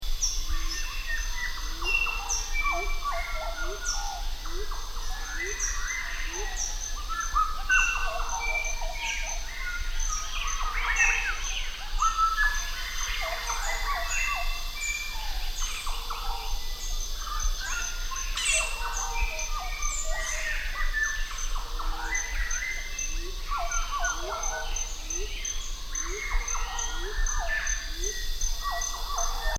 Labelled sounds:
Superb Fruit Dove (Ptilinopus superbus)
- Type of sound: song
- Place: Iron Range National Park, QLD, Australia
- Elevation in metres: 100
- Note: Difficult to hear fruit dove among other songs